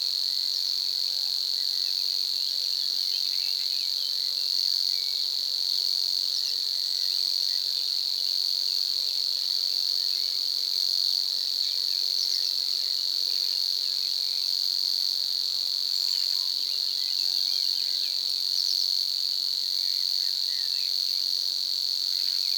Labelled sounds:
Savi's Warbler (Locustella luscinioides)